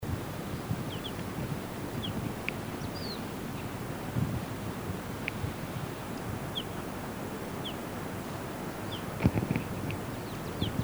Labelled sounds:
Bolivian Blackbird (Oreopsar bolivianus)
- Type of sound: call
- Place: Cochabamba: 25 road km WNW Mizque, Bolivia
- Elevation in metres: 2950
- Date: 1987-04-18
- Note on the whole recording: Ref. tape 4A 505-544,4B 62-76, 81-101